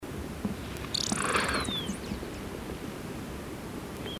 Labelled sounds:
Rainbow Starfrontlet (Coeligena iris)
- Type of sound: call
- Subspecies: iris
- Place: Loja: 2 km E Cariamanga, Ecuador
- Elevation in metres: 2300
- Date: 1991-04-08 7:35